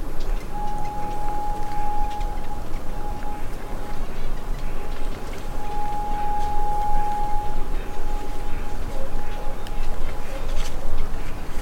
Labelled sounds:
Red-breasted Nuthatch (Sitta canadensis)
- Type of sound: call